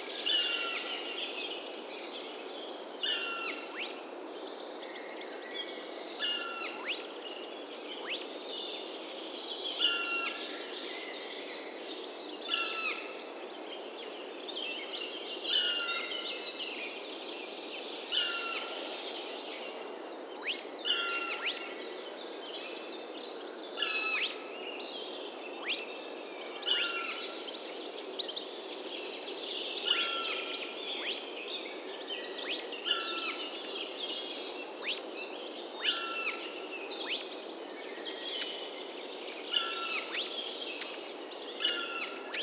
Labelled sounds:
Black Woodpecker (Dryocopus martius)
- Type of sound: call